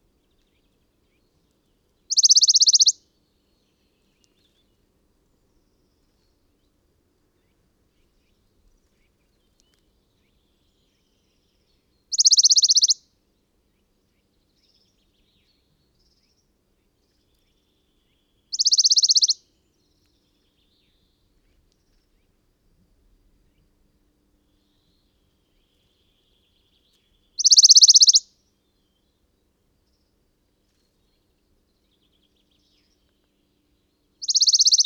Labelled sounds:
Western Bonelli's Warbler (Phylloscopus bonelli)
- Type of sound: song